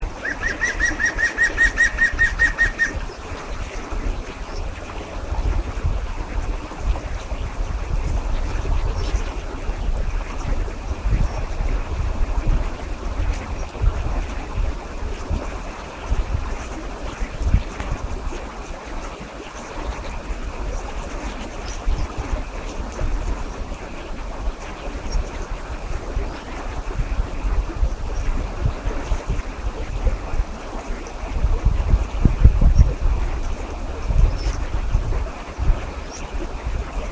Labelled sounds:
European Green Woodpecker (Picus viridis)
- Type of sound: call
- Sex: male
- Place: Zlatinata, Strelcha, Pazardzhik Province, Bulgaria
- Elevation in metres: 480
- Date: 2015-03-13 16:53